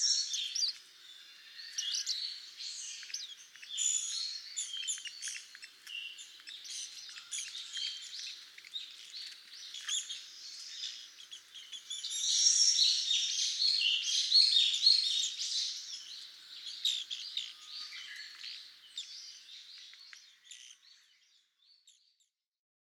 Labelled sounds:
Japanese Pygmy Woodpecker (Yungipicus kizuki)
- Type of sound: call